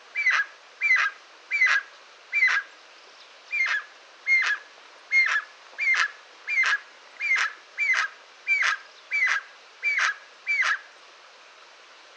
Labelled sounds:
Red-faced Guan (Penelope dabbenei)
- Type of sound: call